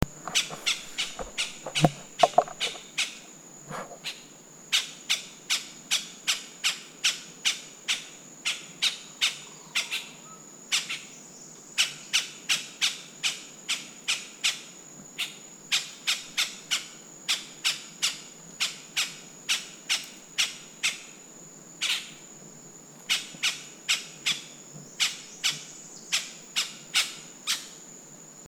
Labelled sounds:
Yellow-rumped Cacique (Cacicus cela)
- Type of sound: call
- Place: Ipê - Belmonte, Bahia, Brazil
- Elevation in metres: 80
- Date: 2015-09-24 07:00
- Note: FCF01512 - Fonoteca Casa da Floresta